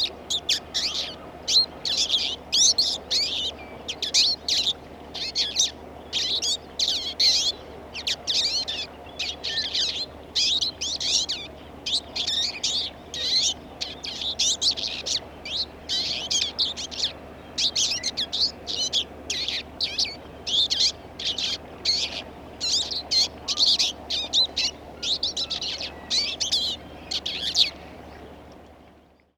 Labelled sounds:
Twite (Linaria flavirostris)
- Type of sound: song